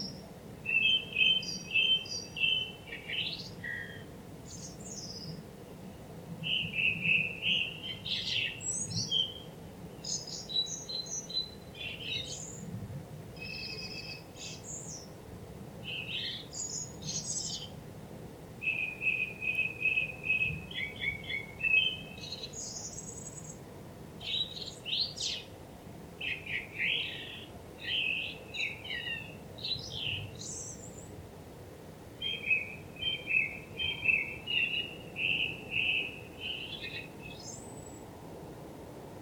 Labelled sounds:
Song Thrush (Turdus philomelos)
- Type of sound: song